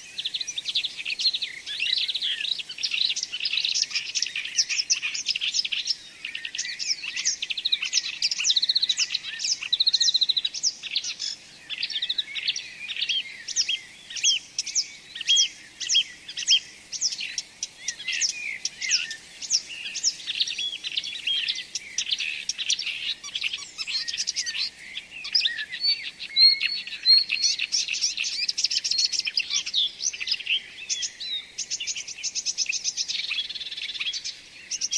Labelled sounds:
Marsh Warbler (Acrocephalus palustris)